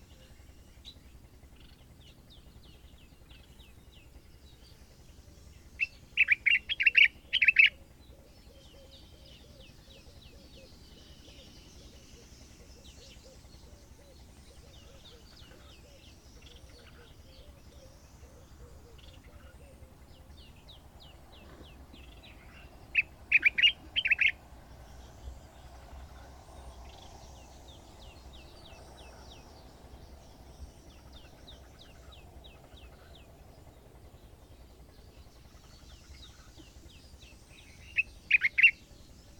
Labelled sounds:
Common Bulbul (Pycnonotus barbatus)
- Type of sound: song